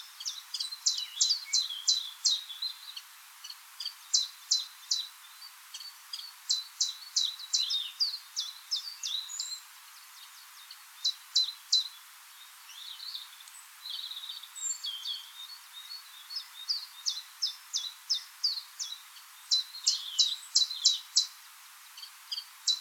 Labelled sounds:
Common Chiffchaff (Phylloscopus collybita)